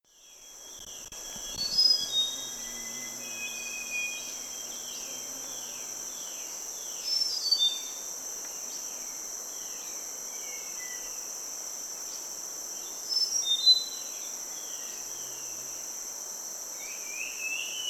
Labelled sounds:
Bornean Blue Flycatcher (Cyornis superbus)
- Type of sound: song
- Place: Sarawak; Sri Aman Division, Batang Ai National Park, Lubang Baya field station, Malaysia
- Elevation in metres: 150
- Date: 2017-10-03 08:20
- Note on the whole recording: midstory of primary forest Field Number: SWK2017 JRS 111